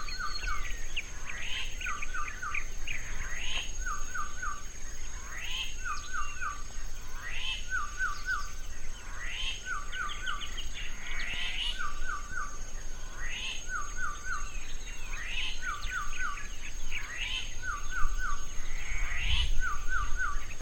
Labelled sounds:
Albertine Sooty Boubou (Laniarius holomelas)
- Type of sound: Song